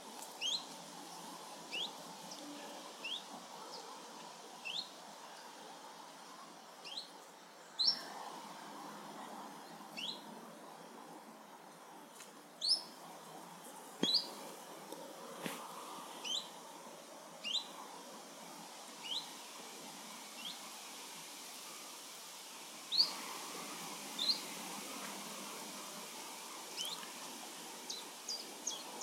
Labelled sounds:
Common Chiffchaff (Phylloscopus collybita)
- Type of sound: call, song
- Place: Bobingen / Schwettinger -in Bayern, Germany
- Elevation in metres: 516
- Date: 2018-10-02